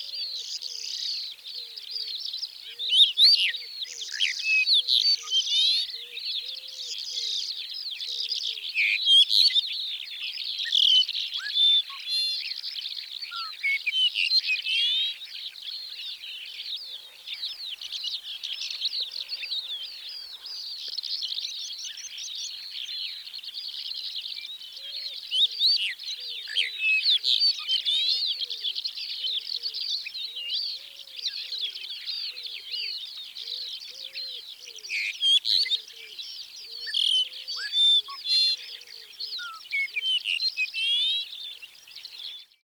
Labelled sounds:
Dupont's Lark (Chersophilus duponti)
- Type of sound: song